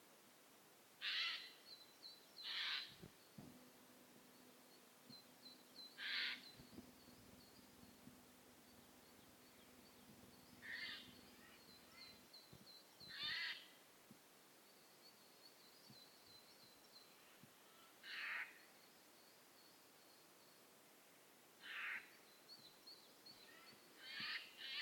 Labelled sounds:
Eurasian Jay (Garrulus glandarius)
- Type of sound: call
- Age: adult
- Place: Gmina Łabowa (near Łomnica-Zdrój), nowosądecki, Małopolskie, Poland
- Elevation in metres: 850
- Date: 2022-05-01 12:30